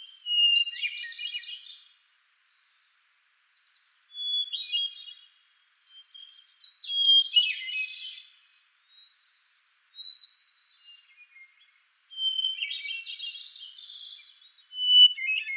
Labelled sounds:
Hermit Thrush (Catharus guttatus)
- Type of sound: song